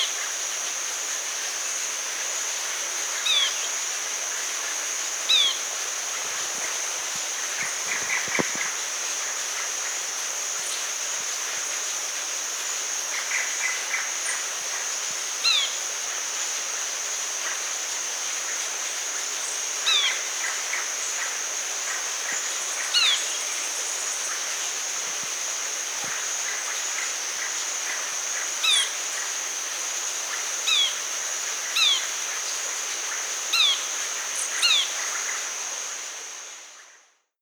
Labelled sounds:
Dusky-chested Flycatcher (Myiozetetes luteiventris)
- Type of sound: call